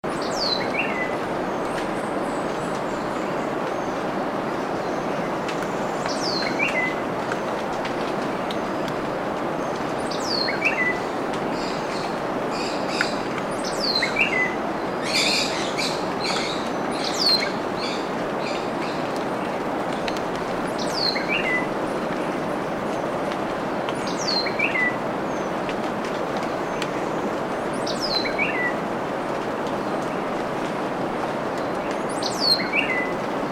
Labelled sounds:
Grey-breasted Wood Wren (Henicorhina leucophrys)
- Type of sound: song
- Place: Un Poco del Choco, Pichincha, Ecuador
- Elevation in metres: 1700
- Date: 2017-01-12 15:00
- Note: Bird was foraging low in dense bamboo thicket, glimpsed briefly. Calls ID'd by station staff